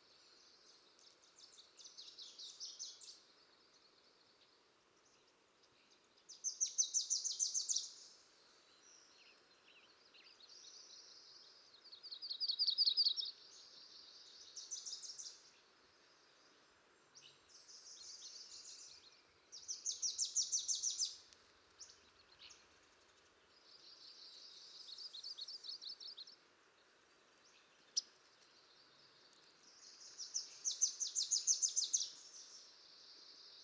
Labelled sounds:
Wilson's Warbler (Cardellina pusilla)
- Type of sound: song